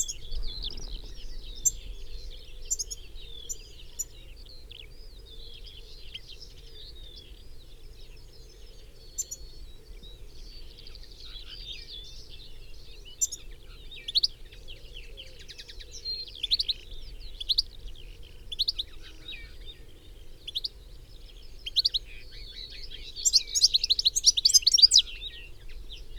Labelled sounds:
European Goldfinch (Carduelis carduelis)
- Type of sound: call, song
- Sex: male
- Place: Ryedale District (near Helperthorpe), North Yorkshire, England, United Kingdom
- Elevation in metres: 80
- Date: 2011-06-26 04:50
- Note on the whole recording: Goldfinch calls ... not filtered ... parabolic ... a jumble of notes